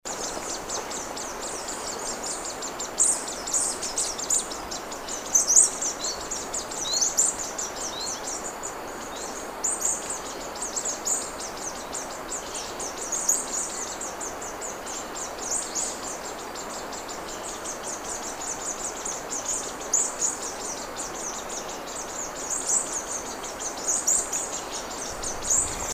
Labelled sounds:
Papuan Sittella (Daphoenositta papuensis)
- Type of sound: call
- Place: 'Ambua Lodge', Southern Highlands, Papua New Guinea
- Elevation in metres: 2200
- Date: 2009-08-03 11:00
- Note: Often split as Papuan Stella. vocalisations from a small group